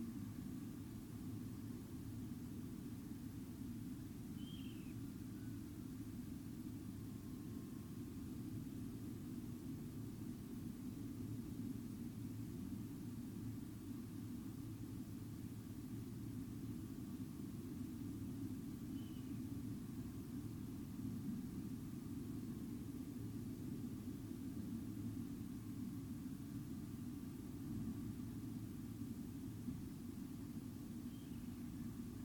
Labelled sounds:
Water Rail (Rallus aquaticus)
- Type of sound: nocturnal flight call